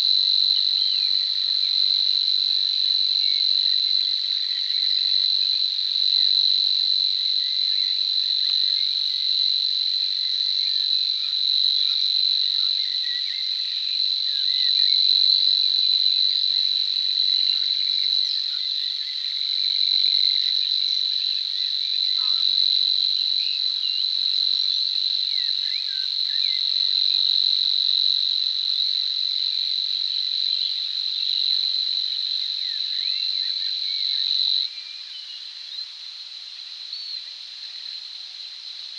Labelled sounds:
Savi's Warbler (Locustella luscinioides)
- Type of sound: song